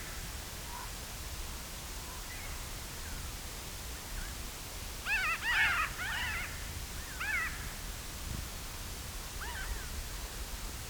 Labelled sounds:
Pinyon Jay (Gymnorhinus cyanocephalus)